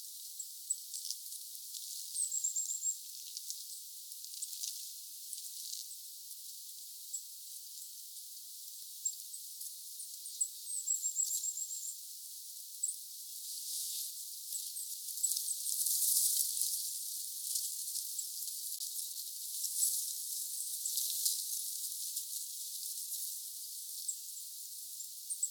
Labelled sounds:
Golden-crowned Kinglet (Regulus satrapa)
- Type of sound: call
- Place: Deep Run Preserve (near Old Bridge), Middlesex County, New Jersey, United States
- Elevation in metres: 0
- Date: 2022-01-21 08:00